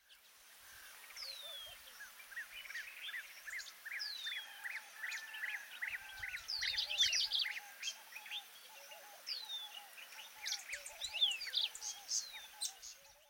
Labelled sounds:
Lavender Waxbill (Glaucestrilda caerulescens)
- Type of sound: call
- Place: Campement Kangaba, Koulikoro, Mali
- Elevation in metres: 400
- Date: 2016-01-10 07:30